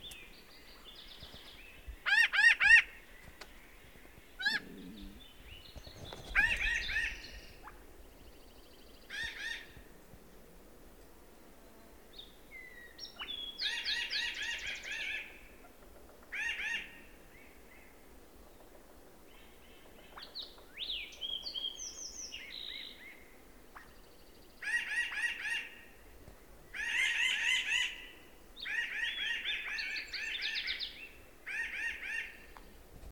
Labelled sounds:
Pinyon Jay (Gymnorhinus cyanocephalus)
- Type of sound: call